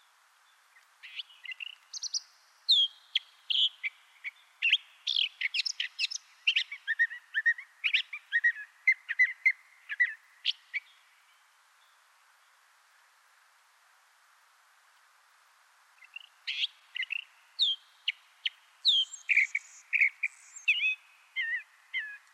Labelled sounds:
California Thrasher (Toxostoma redivivum)
- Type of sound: song